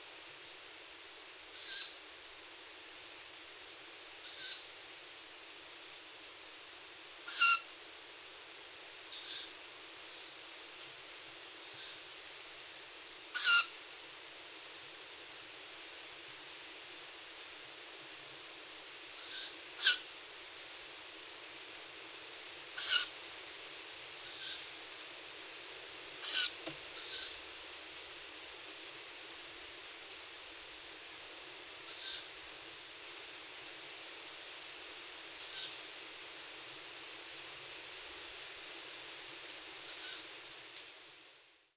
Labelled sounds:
Tawny Owl (Strix aluco)
- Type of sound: begging call